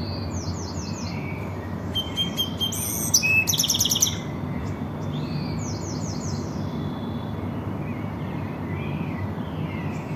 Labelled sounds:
Song Sparrow (Melospiza melodia)
- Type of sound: song